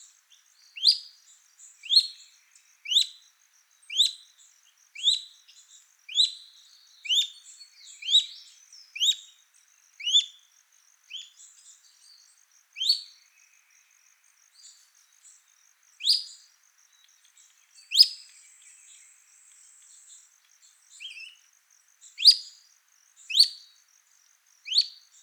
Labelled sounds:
Olivaceous Woodcreeper (Sittasomus griseicapillus)
- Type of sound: call
- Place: Cubatão, São Paulo, Brazil
- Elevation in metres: 440
- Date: 2018-09-21 09:30